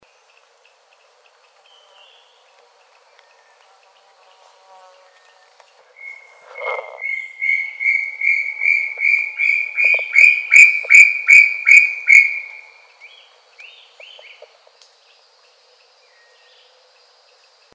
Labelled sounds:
Brown Tinamou (Crypturellus obsoletus)
- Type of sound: long song
- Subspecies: obsoletus
- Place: Parque Estadual Intervales, SP, Brazil
- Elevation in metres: 850
- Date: 2011-02-13 08:40
- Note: Natural song from unseen bird in humid montane forest